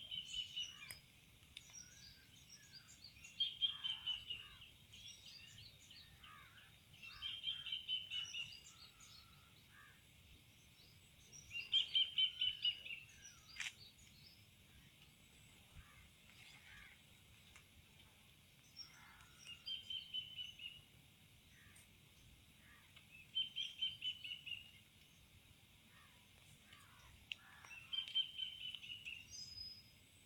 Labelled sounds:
Collared Kingfisher (Todiramphus chloris)
- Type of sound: call